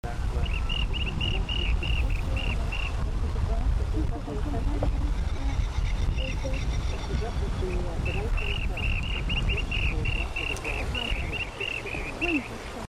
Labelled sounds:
Rainbow Bee-eater (Merops ornatus)
- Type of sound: flight call
- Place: Pacific Adventist University sewage ponds, National Capital Province, Papua New Guinea
- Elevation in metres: 40
- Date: 1996-08-02
- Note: Group. Reference: NG1: 35:30-35:59